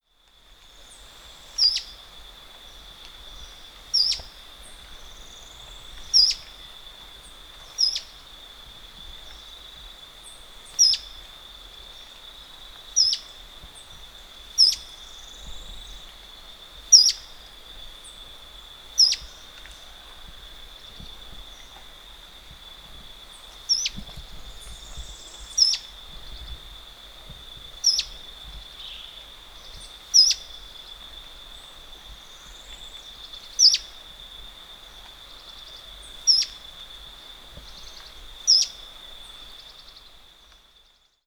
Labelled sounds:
Grey-bellied Spinetail (Synallaxis cinerascens)
- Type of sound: call
- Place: Guaraní, Misiónes, Argentina
- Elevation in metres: 360
- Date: 2018-04-29 08:30